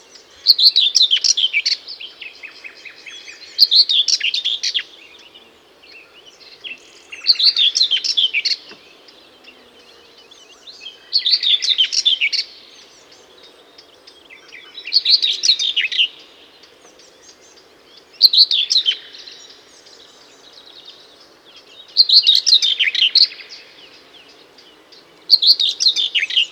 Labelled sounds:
Common Whitethroat (Curruca communis)